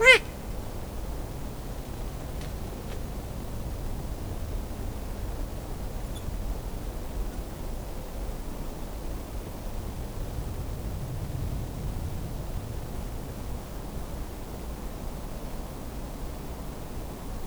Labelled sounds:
Long-eared Owl (Asio otus)